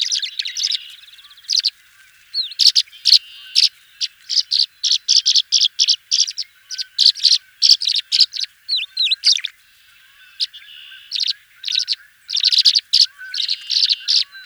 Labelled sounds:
Tree Swallow (Tachycineta bicolor)
- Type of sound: song